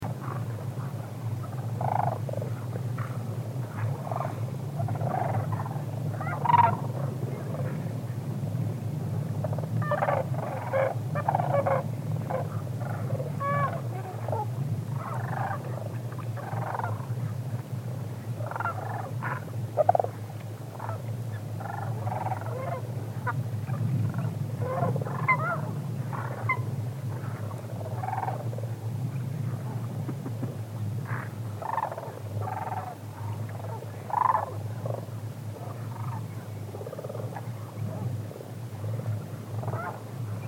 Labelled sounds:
Sandhill Crane (Antigone canadensis)
- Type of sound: call
- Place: Whitewater Draw WA, near McNeal, Cochise Co, Arizona, United States
- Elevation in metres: 1200
- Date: 2014-01-02 05:54
- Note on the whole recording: The quietest point all night from the 10,000+ birds in the wetland. Sporadic bugling while civil twilight is imminent. Habitat is arid grassland and wetland. Noise below 200 Hz filtered and signal amplified several dB